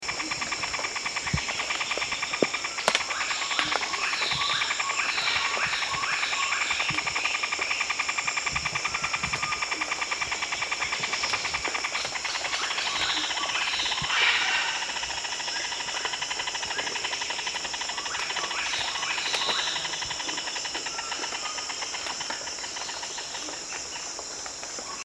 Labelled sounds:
Bamboo Foliage-gleaner (Anabazenops dorsalis)
- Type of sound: song
- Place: Rio Chandless - Parque Estadual Chandless, Manoel Urbano - Acre, Brazil
- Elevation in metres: 180
- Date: 2019-05-07 07:30